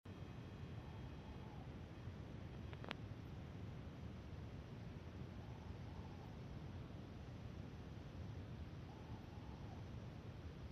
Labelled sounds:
Ivory-breasted Pitta (Pitta maxima)
- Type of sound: song
- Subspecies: morotaiensis
- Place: Morotai, km6 ne of Sidowa, North Maluku, Indonesia
- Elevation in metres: 420
- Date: 2014-09-07 11:39